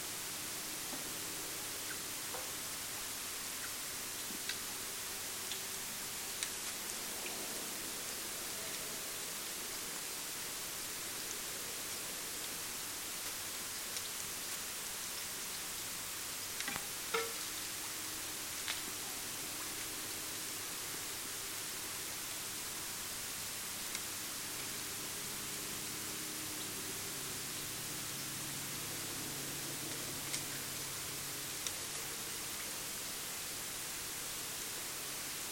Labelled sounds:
Hazel Grouse (Tetrastes bonasia)
- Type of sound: call